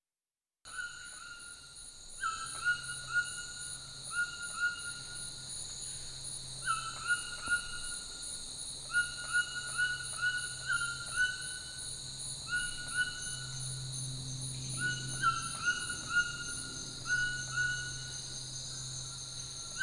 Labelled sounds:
White-throated Toucan (Ramphastos tucanus)
- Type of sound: song
- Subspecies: cuvieri
- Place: PNN Chiribiquete, Solano, Caquetá, Colombia
- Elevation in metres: 350
- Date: 1999-01-06